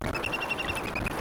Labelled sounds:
Eurasian Whimbrel (Numenius phaeopus)
- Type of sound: flight call
- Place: Le Péage-de-Roussillon, Isère, Auvergne-Rhône-Alpes, France
- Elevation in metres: 140
- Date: 2019-05-06 19:00